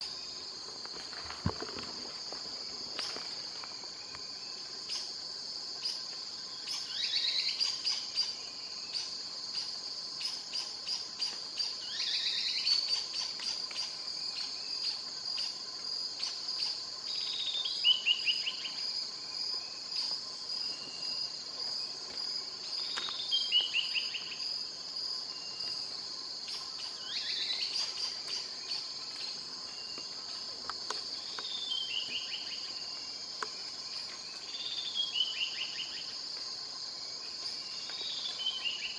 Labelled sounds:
Black-tailed Leaftosser (Sclerurus caudacutus)
- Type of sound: call, song
- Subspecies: brunneus
- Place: Caño el guamo, Cartagena del Chairá, Caquetá, Colombia
- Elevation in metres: 190
- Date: 2018-04-10 10:30